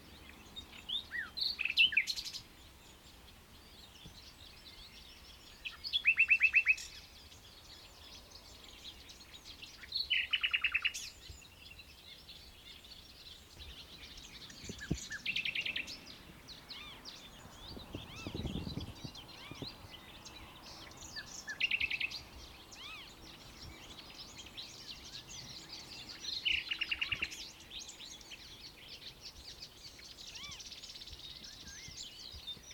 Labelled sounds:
Common Nightingale (Luscinia megarhynchos)
- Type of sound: song